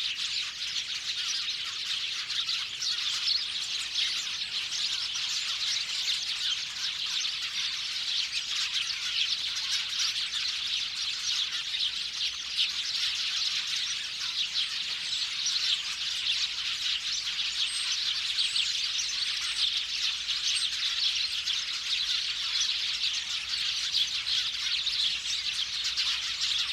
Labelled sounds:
Eurasian Tree Sparrow (Passer montanus)